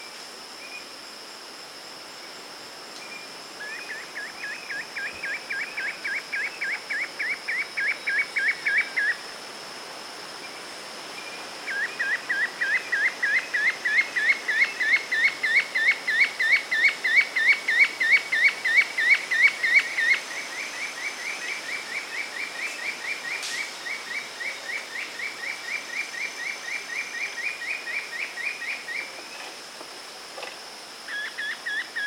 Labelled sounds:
Spotted Puffbird (Bucco tamatia)
- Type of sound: song
- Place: Sistemas de Trilhas do PPBio, Parque Nacional do Viruá, Caracaraí, Roraima, Brazil
- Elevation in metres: 80
- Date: 2018-03-17 06:00